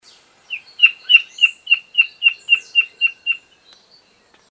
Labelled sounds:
Rufous-breasted Antpitta (Grallaricula leymebambae)
- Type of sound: Song
- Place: Road south of Utuana, Ecuador
- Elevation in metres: 2394
- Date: 2009-02-10